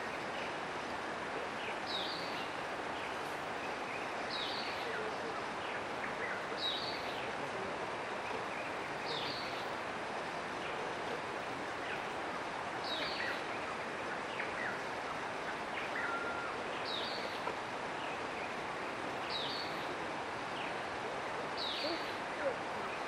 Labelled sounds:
Sulphur-bellied Flycatcher (Myiodynastes luteiventris)
- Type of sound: song